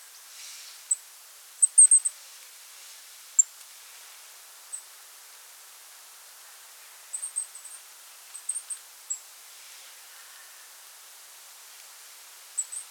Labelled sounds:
Golden-crowned Kinglet (Regulus satrapa)
- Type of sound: call